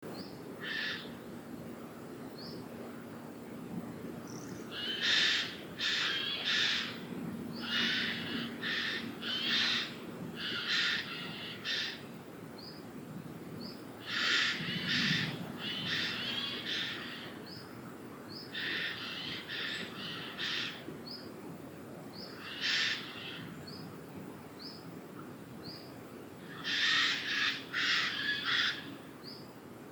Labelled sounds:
Eurasian Jay (Garrulus glandarius)
- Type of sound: call
- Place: Augsburg, Siebentischwald, east of past Behringer Hof, Germany
- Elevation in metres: 500
- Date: 2017-08-15 10:30